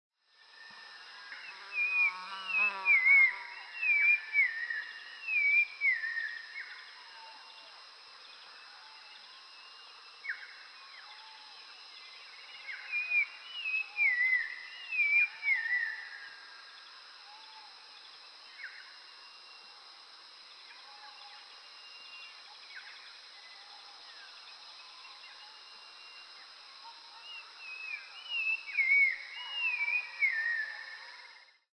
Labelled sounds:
Black-crowned Tchagra (Tchagra senegalus)
- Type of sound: song
- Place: Chiengi-Kaputa road, Luapula province, Zambia
- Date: 2016-09-20 06:00